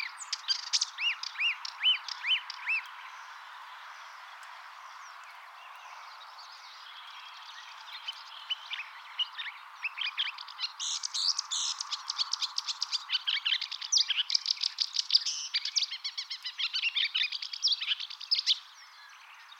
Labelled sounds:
Marsh Warbler (Acrocephalus palustris)
- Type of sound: song